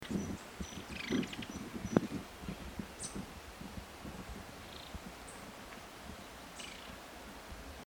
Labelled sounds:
Rufous-crowned Elaenia (Elaenia ruficeps)
- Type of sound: call
- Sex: female, male
- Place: Caracaraí, Roraima, Brazil
- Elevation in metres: 50
- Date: 2018-11-08 07:00